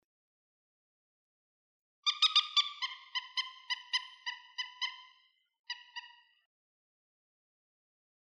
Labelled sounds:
Common Moorhen (Gallinula chloropus)
- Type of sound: nocturnal flight call
- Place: Barcelonès (near Barcelona), Barcelona, Catalunya, Spain
- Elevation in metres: 110
- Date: 2020-04-03 03:30